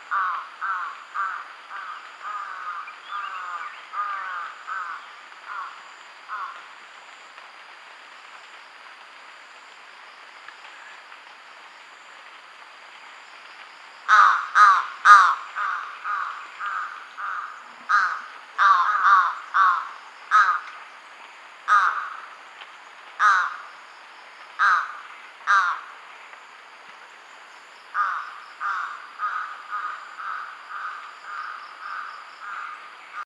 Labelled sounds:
Slender-billed Crow (Corvus enca)
- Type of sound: flight call